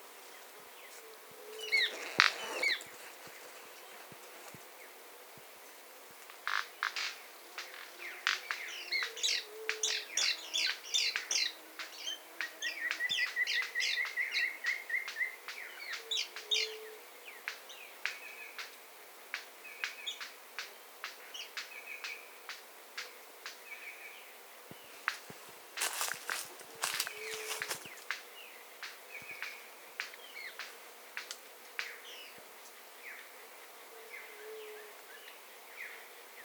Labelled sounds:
White-bearded Manakin (Manacus manacus)
- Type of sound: song
- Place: Mana Dulce, Cundinamarca, Colombia
- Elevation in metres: 380
- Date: 2020-03-21 15:30